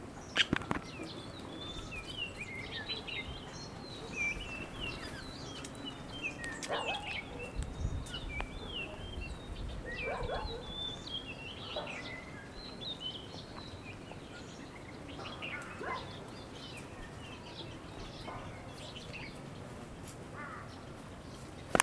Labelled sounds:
Blue Whistling Thrush (Myophonus caeruleus)
- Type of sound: song
- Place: Sarahan, Shimla, Himachal Pradesh, India
- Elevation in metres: 2300
- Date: 2016-11-06 10:49
- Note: Single bird was calling from an apple orchard